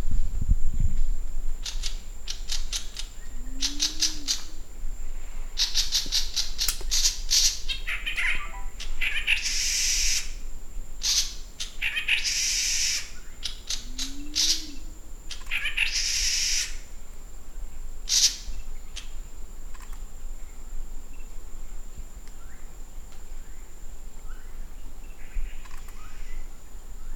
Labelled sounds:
Rarotonga Monarch (Pomarea dimidiata)